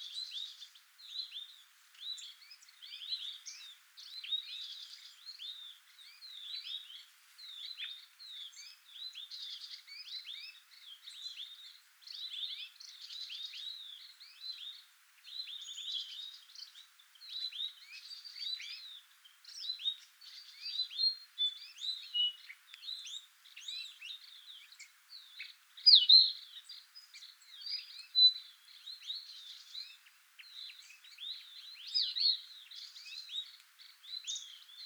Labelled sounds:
Long-tailed Minivet (Pericrocotus ethologus)
- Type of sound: song